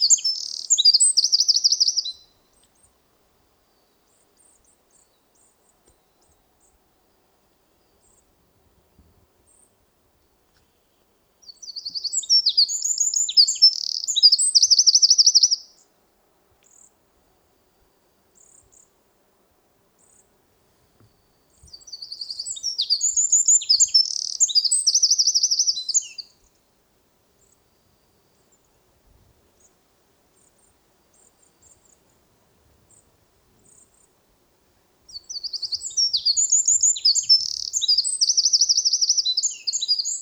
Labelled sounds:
Eurasian Wren (Troglodytes troglodytes)
- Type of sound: song